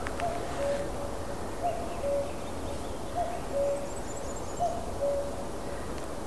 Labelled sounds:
Common Cuckoo (Cuculus canorus)
- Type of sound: song
- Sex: male
- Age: adult
- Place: Daviot Woods, Highland Council, Scotland, United Kingdom
- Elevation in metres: 220
- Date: 2020-05-26 20:30